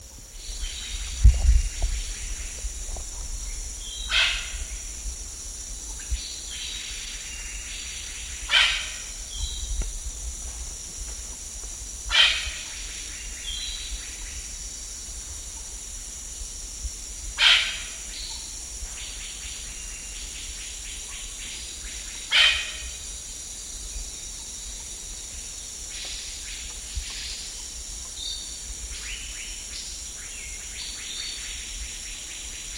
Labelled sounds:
Bornean Peacock-Pheasant (Polyplectron schleiermacheri)
- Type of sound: call
- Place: Sungai Wain Protection Forest, East Kalimantan, Borneo, Indonesia
- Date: 2001-12-18
- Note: Previously published on AVoCet as AV5517. Certainty: 100%. ID determined by: not specifically indicated; fairly similar to XC 33422. GPS: xeno-canto